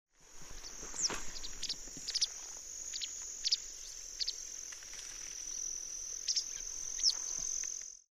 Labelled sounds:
Citrine Wagtail (Motacilla citreola)
- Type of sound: call
- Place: Muntasar Oasis, Dhofar Governorate, Oman
- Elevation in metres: 130
- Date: 2023-01-23 7:00